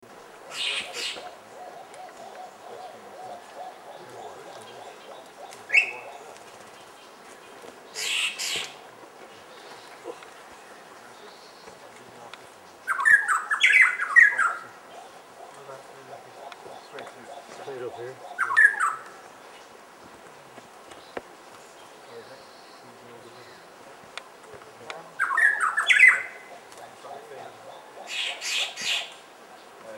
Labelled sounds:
Ethiopian Oriole (Oriolus monacha)
- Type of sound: song
- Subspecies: meneliki
- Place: Debre Libanos, Oromia, Ethiopia
- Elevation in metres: 2400
- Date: 2002-04-07 14:00
- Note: Two birds duetting from the canopy of a tree